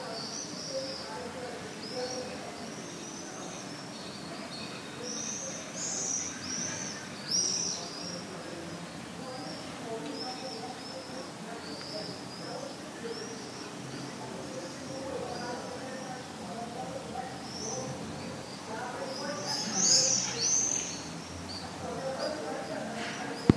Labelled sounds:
Common Swift (Apus apus)
- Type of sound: flight call